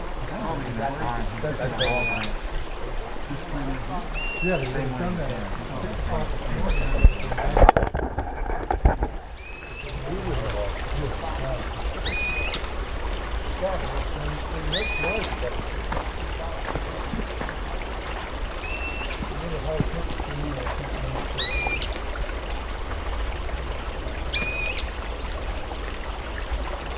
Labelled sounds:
Eared Quetzal (Euptilotis neoxenus)